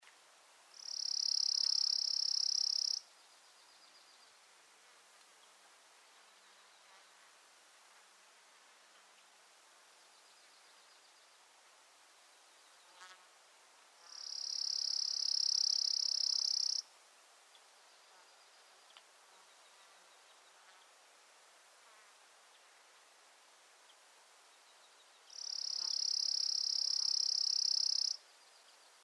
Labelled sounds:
Chipping Sparrow (Spizella passerina)
- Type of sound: song
- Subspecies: arizonae
- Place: Sugarloaf, San Bernardino Mountains, California, United States
- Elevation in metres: 2600
- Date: 2000-06-14 15:00
- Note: two recordings combined (very obvious), total of three songs